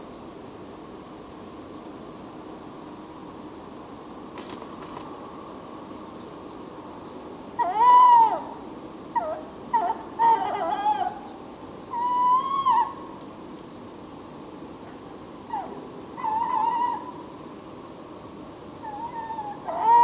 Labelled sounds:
Tawny Owl (Strix aluco)
- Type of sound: call
- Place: Great Britain (near Meppershall), Central Bedfordshire, England, United Kingdom
- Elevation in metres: 70
- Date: 2022-04-30 00:39